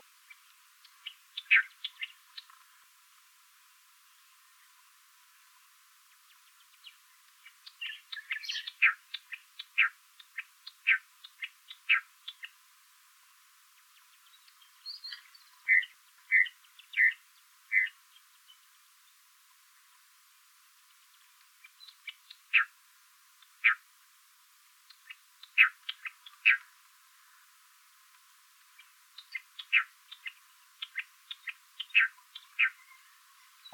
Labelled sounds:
Pririt Batis (Batis pririt)
- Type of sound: call
- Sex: male
- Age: adult
- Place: City of Matlosana (near Klerksdorp), Southern DC, North West, South Africa
- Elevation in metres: 1400
- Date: 2020-09-22 15:00
- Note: Calling from deep within thorn tree